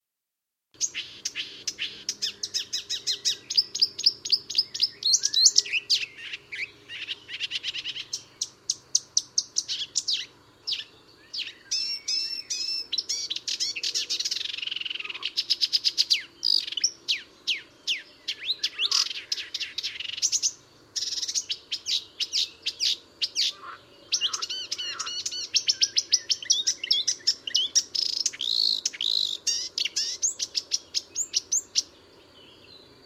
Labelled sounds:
Marsh Warbler (Acrocephalus palustris)
- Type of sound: song
- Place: Moirans, France
- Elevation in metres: 186
- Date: 2001-05-27